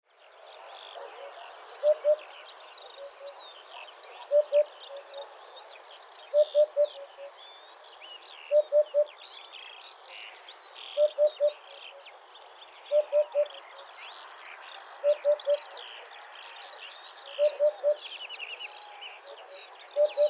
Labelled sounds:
Eurasian Hoopoe (Upupa epops)
- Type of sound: song
- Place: Gmina Jednorożec (near Małowidz), przasnyski, mazowieckie, Poland
- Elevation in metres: 110
- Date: 2015-06-09 06:00